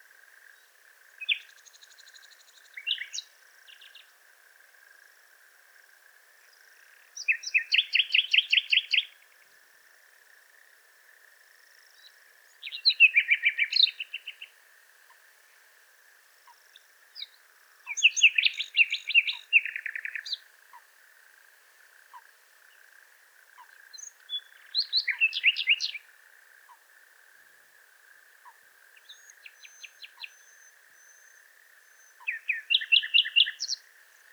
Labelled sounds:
Common Nightingale (Luscinia megarhynchos)
- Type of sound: song